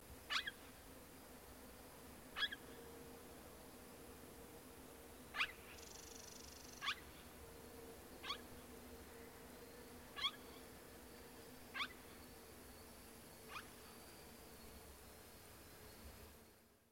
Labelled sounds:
Neumann's Starling (Onychognathus neumanni)
- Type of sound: call
- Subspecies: neumanni
- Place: Pics de Sindou, Comoé, Burkina Faso
- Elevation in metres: 360
- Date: 2017-07-03 12:00
- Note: Calls from a single bird